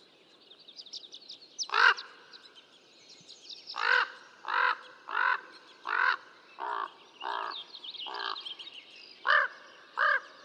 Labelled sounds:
Northern Raven (Corvus corax)
- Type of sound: call